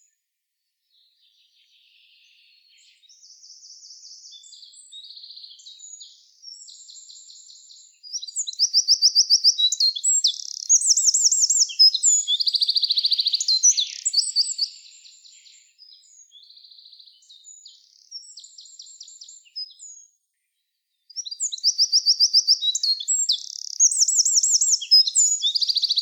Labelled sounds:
Eurasian Wren (Troglodytes troglodytes)
- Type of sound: song